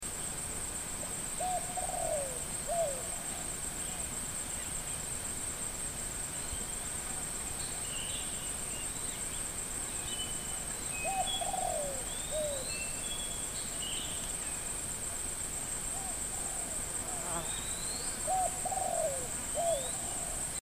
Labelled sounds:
Spotted Dove (Spilopelia chinensis)
- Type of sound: song
- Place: Sorng Rokavorn Community Forest, Oddar Meanchey Province, Cambodia
- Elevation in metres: 60
- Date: 2010-11-22 07:00